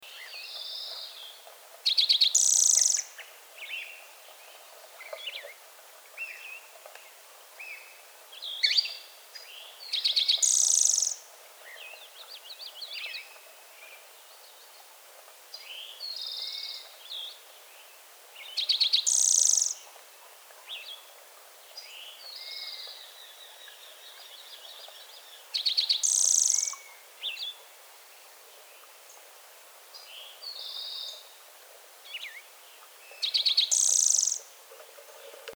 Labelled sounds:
Spotted Towhee (Pipilo maculatus)
- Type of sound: song
- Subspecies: oaxacae
- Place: Oaxaca, Teotitlan de Valle, Mexico
- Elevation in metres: 1800
- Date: 2015-03-30 06:27